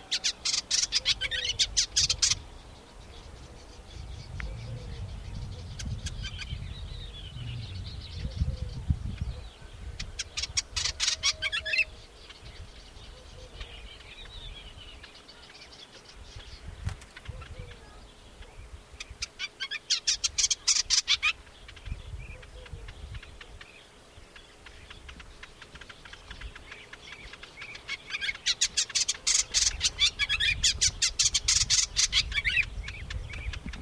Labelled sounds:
Eastern Olivaceous Warbler (Iduna pallida)
- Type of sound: song